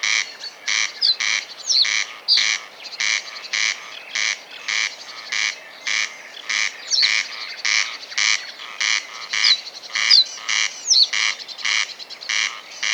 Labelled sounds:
Corn Crake (Crex crex)
- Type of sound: song